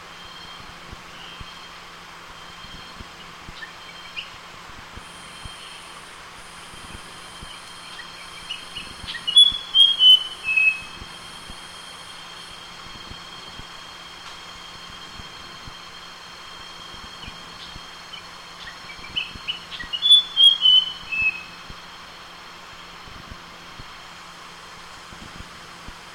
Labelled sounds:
Northern Fantail (Rhipidura rufiventris)